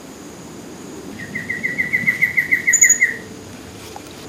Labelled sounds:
Buff-throated Woodcreeper (Xiphorhynchus guttatus)
- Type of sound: song, batido de asas (estalo)
- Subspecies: guttatoides
- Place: Aparecida de Goiânia, Viveiro Madeira Real, Goiás, Brazil
- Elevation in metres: 750
- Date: 2022-02-26 10:49